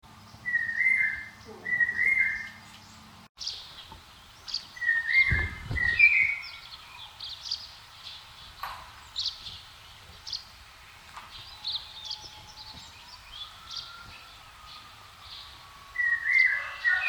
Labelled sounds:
Plain Laughingthrush (Pterorhinus davidi)
- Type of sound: imitation
- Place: Lingshan, Mentougou, Beijing Shi, China
- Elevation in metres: 1600
- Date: 2023-06-18 06:00
- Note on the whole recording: Imitatation of the song of Large Hawk-Cuckoo